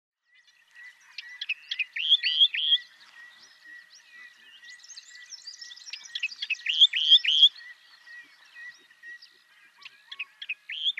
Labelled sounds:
African Yellow Warbler (Iduna natalensis)
- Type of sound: song
- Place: Underberg area, Kwazulu-Natal, South Africa
- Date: 2014-10-28 06:30